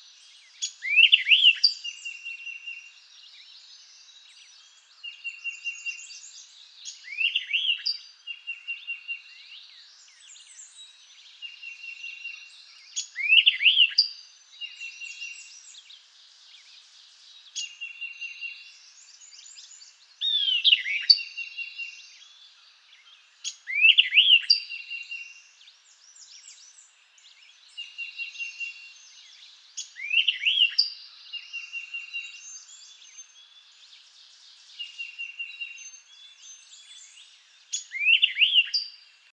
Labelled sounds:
White-eyed Vireo (Vireo griseus)
- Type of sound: dawn song